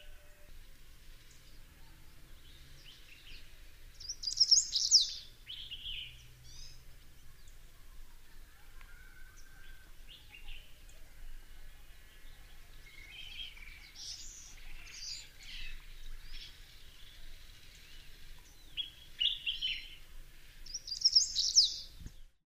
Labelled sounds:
Gosling's Bunting (Emberiza goslingi)